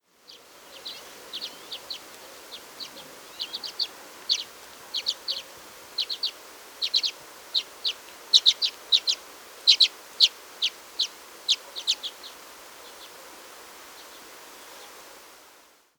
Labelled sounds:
Common Redpoll (Acanthis flammea)
- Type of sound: flight call
- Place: Sandvika, Lierne, Trøndelag, Norway
- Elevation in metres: 480
- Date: 2021-10-22 13:45
- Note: Migrating groups